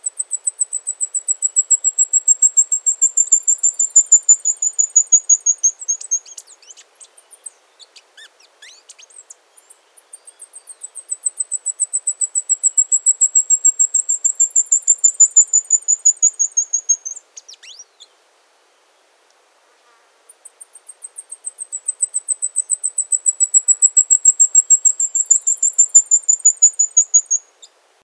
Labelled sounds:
Indigo Flowerpiercer (Diglossa indigotica)
- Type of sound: song